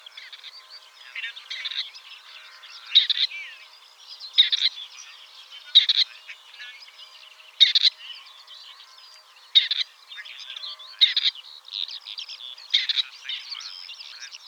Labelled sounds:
Grey Partridge (Perdix perdix)
- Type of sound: song
- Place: Davron, Yvelines, Île-de-France, France
- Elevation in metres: 110
- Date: 2020-04-16 07:00